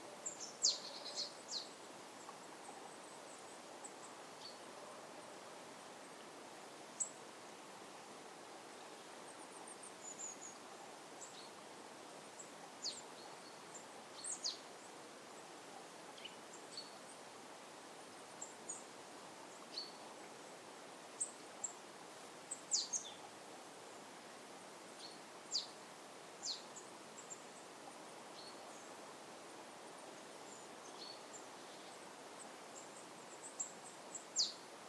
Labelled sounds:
Marsh Tit (Poecile palustris)
- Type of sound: call